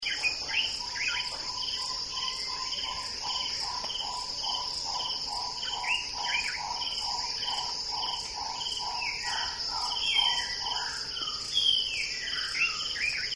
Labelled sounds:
Purple-crested Turaco (Gallirex porphyreolophus)
- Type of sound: call
- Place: South Luangwa National Park Home, Zambia
- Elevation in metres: 510
- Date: 2007-12-05 07:00